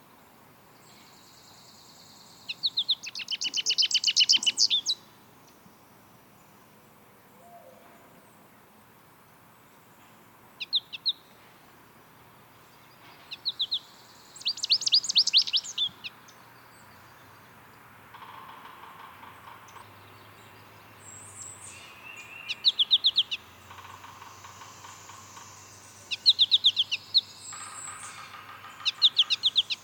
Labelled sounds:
American Goldfinch (Spinus tristis)
- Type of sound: song
- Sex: male
- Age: adult
- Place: Brookline, Hillsborough County, New Hampshire, United States
- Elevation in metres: 70
- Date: 2021-04-25 12:30